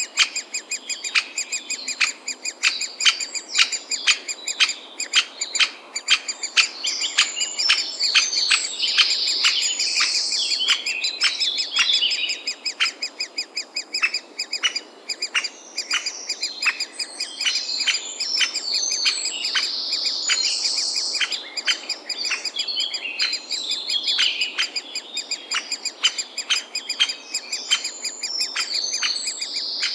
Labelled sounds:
Great Spotted Woodpecker (Dendrocopos major)
- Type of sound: call